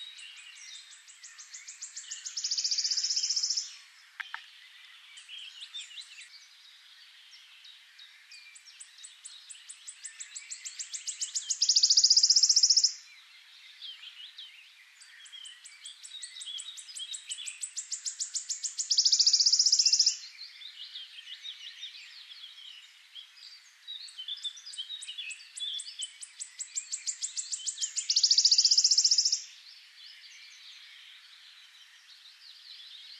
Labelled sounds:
Wood Warbler (Phylloscopus sibilatrix)
- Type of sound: song